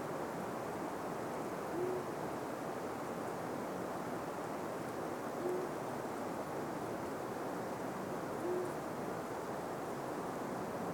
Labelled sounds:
Long-eared Owl (Asio otus)
- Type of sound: song